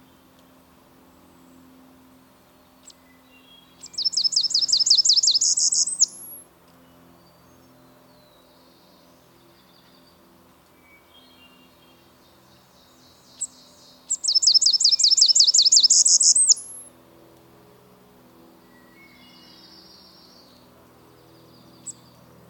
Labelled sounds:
Myrtle Warbler (Setophaga coronata)
- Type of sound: song